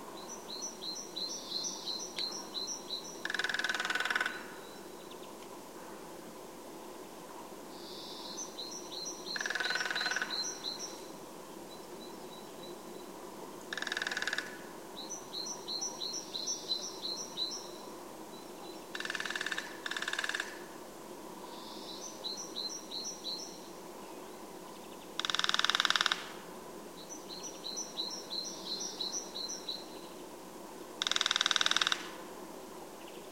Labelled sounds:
Lesser Spotted Woodpecker (Dryobates minor)
- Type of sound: Drumming